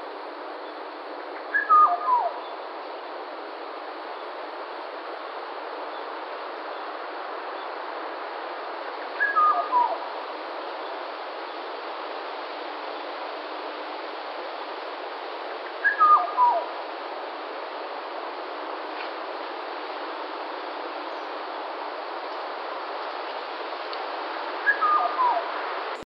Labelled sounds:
Maroon Oriole (Oriolus traillii)
- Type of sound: song